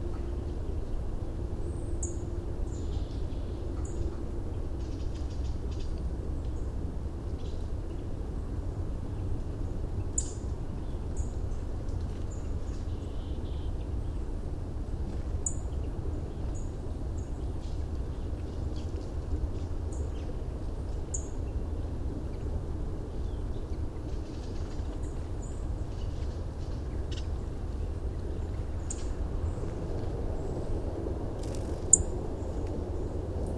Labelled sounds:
Slate-throated Whitestart (Myioborus miniatus)